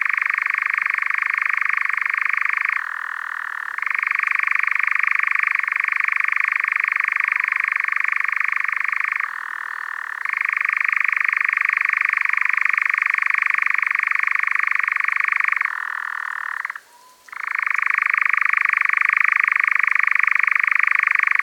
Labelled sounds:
European Nightjar (Caprimulgus europaeus)
- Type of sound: song